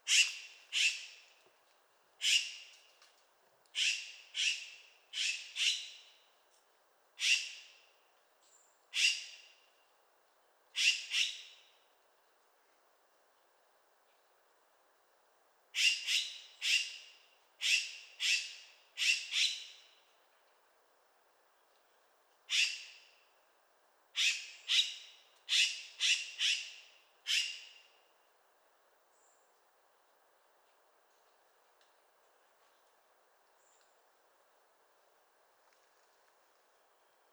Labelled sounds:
Unicolored Jay (Aphelocoma unicolor)
- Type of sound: alarm call